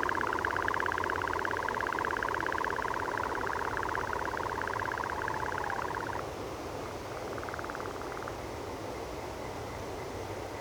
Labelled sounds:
European Nightjar (Caprimulgus europaeus)